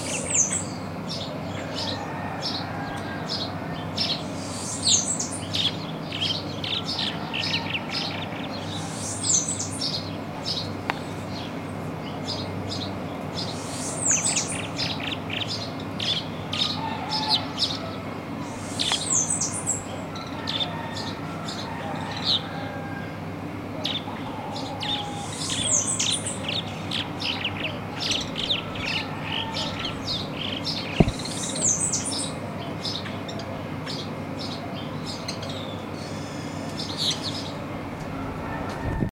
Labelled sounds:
Caribbean Martin (Progne dominicensis)
- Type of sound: call